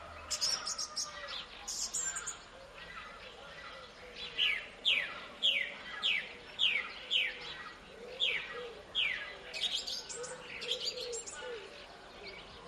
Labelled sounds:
Song Thrush (Turdus philomelos)
- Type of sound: song